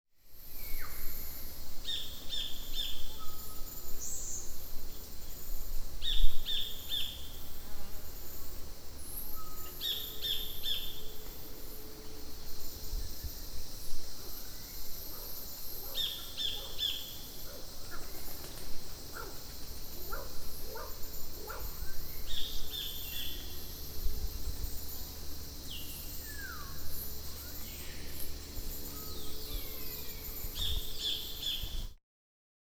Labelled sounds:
Melanesian Kingfisher (Todiramphus tristrami)
- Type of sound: call
- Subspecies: tristrami
- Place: Houlavu, Guadalcanal Province, Solomon Islands
- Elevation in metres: 10
- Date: 2017-11-03 10:00
- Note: In secondary forest / overgrown plantation abutting a primary forest patch; Variable Dwarf and Ultramarine Kingfishers also seen